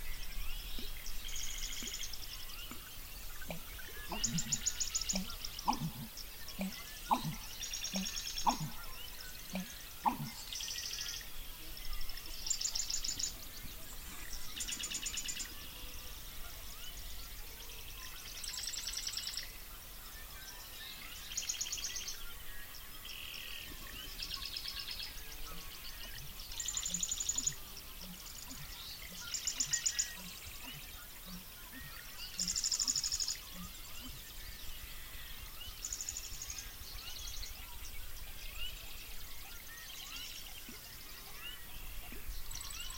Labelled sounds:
American Bittern (Botaurus lentiginosus)
- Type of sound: pump-er-lunk
- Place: Invermay No. 305 (near Invermay), Division No. 9, Saskatchewan, Canada
- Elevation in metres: 550
- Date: 2013-06-12 04:00
- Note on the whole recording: Second American Bittern can be heard in the background at 0:25. Uploaded by Patrick Turgeon